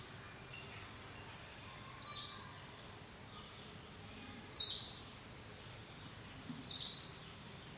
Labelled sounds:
Green Warbler (Phylloscopus nitidus)
- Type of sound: call
- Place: Nilambur, Malappuram, Kerala, India
- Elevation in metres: 40
- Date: 2014-11-10 09:30